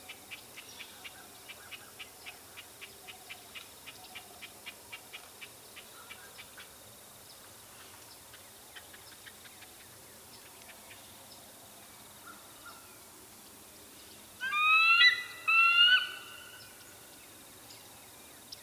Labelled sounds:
Bald Eagle (Haliaeetus leucocephalus)